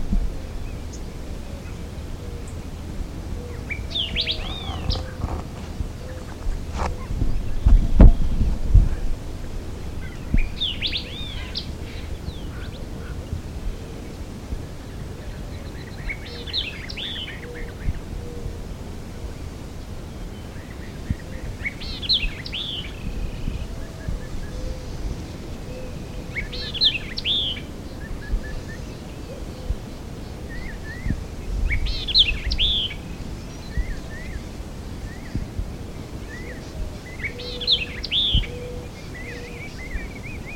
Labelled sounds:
White-eyed Vireo (Vireo griseus)
- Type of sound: song